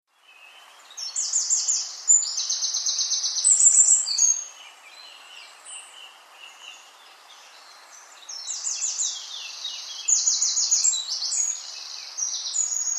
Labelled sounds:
Eurasian Wren (Troglodytes troglodytes)
- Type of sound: song
- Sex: male
- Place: Sete Fontes, São Victor (near Braga) Braga, Portugal
- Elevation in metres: 220
- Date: 2020-05-18 10:08